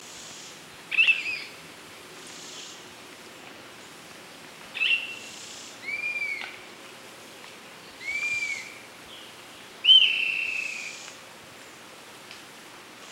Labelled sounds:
Dusky-capped Flycatcher (Myiarchus tuberculifer)
- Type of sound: call, excited calls
- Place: Barranca Rancho Liebre, Sinaloa 1900 -, Mexico
- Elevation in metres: 2100
- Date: 2002-04-03 11:00